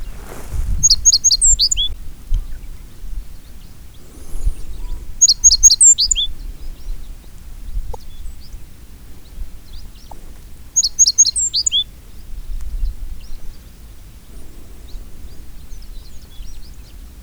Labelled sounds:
Japanese Reed Bunting (Emberiza yessoensis)
- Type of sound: song